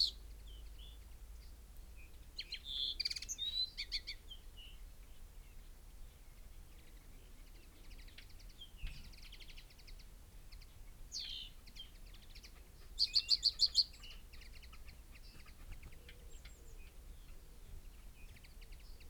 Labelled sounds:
Common Linnet (Linaria cannabina)
- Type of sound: song